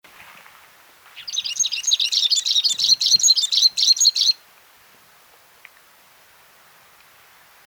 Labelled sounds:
Patagonian Yellow Finch (Sicalis lebruni)
- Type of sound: song
- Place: Laguna el Chapu, Lago Buenos Aires Department, Santa Cruz Province, Argentina
- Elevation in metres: 1200
- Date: 2017-12-30 10:30
- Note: Atop a large rock outcrop in middle of steppe near a small lagoon, about 15ft away while singing